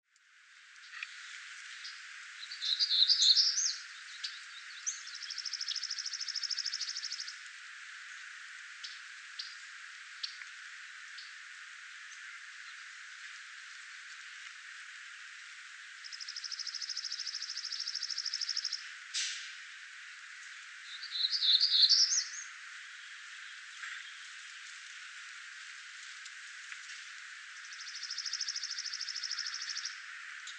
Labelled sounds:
Black-throated Grey Warbler (Setophaga nigrescens)
- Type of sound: song
- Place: Sidney, Capital, British Columbia, Canada
- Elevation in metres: 10
- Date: 2014-05-05 10:00